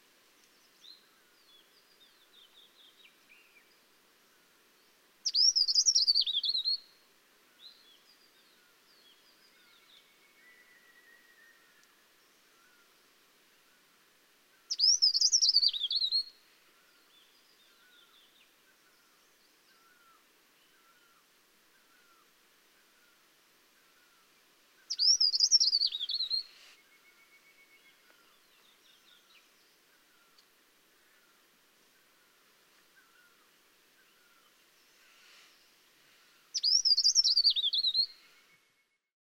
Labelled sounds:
Scaly-breasted Cupwing (Pnoepyga albiventer)
- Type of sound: song